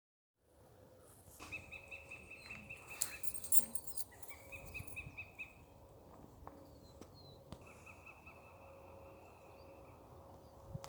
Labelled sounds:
Northern Goshawk (Accipiter gentilis)
- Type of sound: call
- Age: adult
- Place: Great Britain (near Littledean), Gloucestershire, England, United Kingdom
- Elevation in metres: 150
- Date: 2021-03-17 10:00
- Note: Recorded within known active territory